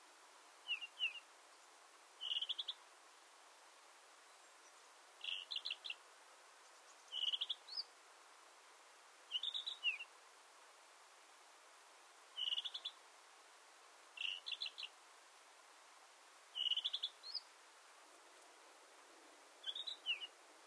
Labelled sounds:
Rufous-tailed Scrub Robin (Cercotrichas galactotes)
- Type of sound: song